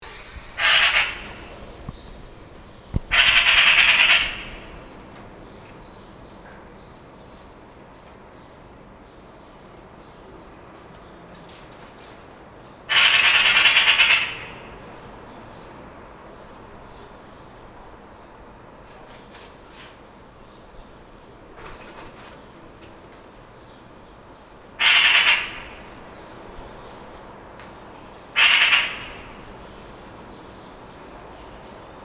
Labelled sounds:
Eurasian Magpie (Pica pica)
- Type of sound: call
- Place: Augsburg, Vogelmauer 13, Germany
- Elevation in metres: 479
- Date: 2012-03-07
- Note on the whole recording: It was 2 birds. they probably looked for nesting place in the garden?